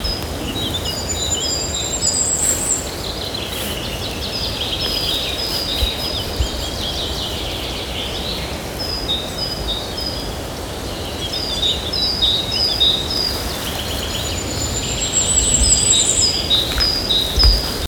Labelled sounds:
Common Firecrest (Regulus ignicapilla)
- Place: Strem (near Güssing), Güssing District, Burgenland, Austria
- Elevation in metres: 240
- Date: 2023-05-01 10:00